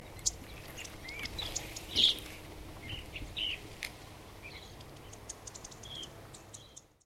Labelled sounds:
Dunlin (Calidris alpina)
- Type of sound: flight call
- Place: La Faute-sur-Mer, Vendée, Pays de la Loire, France
- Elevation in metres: 0
- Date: 2019-08-21 07:30
- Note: Calls at take-off